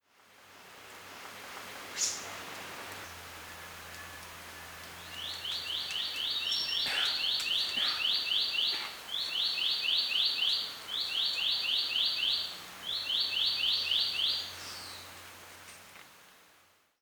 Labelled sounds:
Black-naped Monarch (Hypothymis azurea)
- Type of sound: call, song
- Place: Khlong Mon Substation, Khlong Saeng Wildlife Sanctuary, Suratthani Province, Thailand
- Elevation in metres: 100
- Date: 2016-02-09 07:00